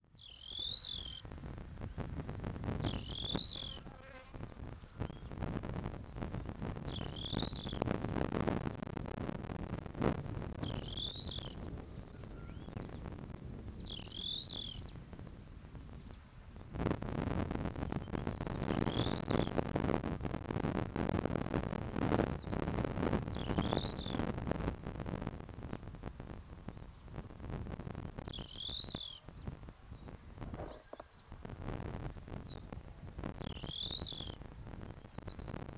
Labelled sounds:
Yemen Serin (Crithagra menachensis)
- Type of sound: call?
- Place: Tawi Atayr, Dhofar Governorate, Oman
- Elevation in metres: 650
- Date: 2018-12-02 15:30
- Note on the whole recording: Vocalisation given repeatedly by one of two birds perched on overhead wires; they were there and vocalising repeatedly like this for almost 5mins. No other vocalisations heard. I am not unsure if this represents a call or song; this vocalisation appears not to be noted in HBW-Alive nor in 'Birds of the Middle East' field guide. It can also be heard in this recording: XC71576 . High pass filter set to 1500Hz applied to reduce wind hum. Same bird as featured in XC445356